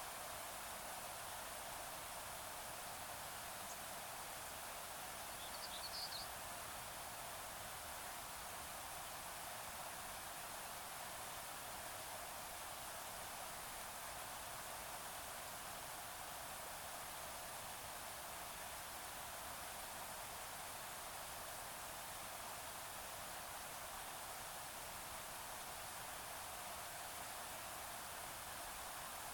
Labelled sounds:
Black-throated Grey Warbler (Setophaga nigrescens)
- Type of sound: song